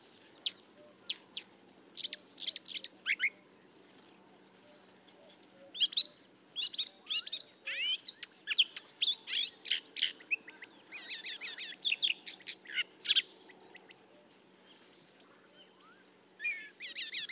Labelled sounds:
Paddyfield Warbler (Acrocephalus agricola)
- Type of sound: song, plastic song
- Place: Astrakhanka, Kazakhstan
- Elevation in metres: 120
- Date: 2011-05-12 05:58